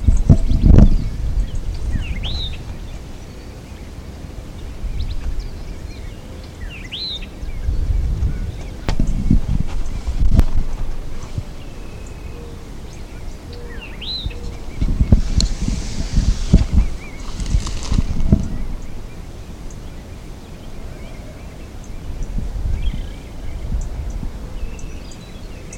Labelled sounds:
White-eyed Vireo (Vireo griseus)
- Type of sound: song